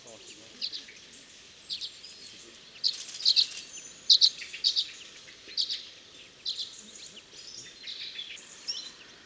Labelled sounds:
Lesser Redpoll (Acanthis cabaret)
- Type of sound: flight call
- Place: Héliport CROSS Gris Nez (near Audinghen), Pas-de-Calais, Hauts-de-France, France
- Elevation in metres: 50
- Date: 2022-10-31 09:00